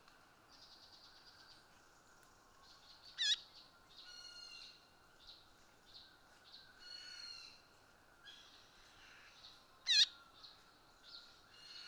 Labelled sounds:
Black Bulbul (Hypsipetes leucocephalus)